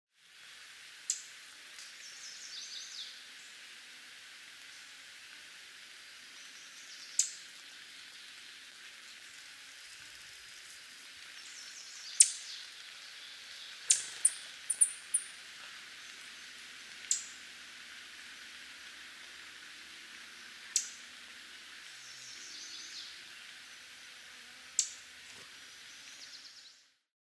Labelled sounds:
Ovenbird (Seiurus aurocapilla)
- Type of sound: call
- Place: Moosehorn NWR, Baring Unit, Washington Co, Maine, United States
- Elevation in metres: 60
- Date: 2012-05-22 08:14